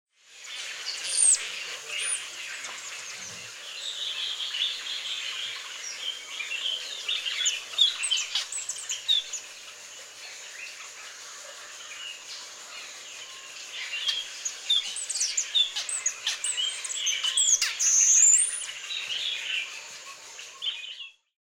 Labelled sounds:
Southern Brown-throated Weaver (Ploceus xanthopterus)
- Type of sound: song
- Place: Shakawe River Lodge area, Botswana
- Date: 2016-11-20 16:00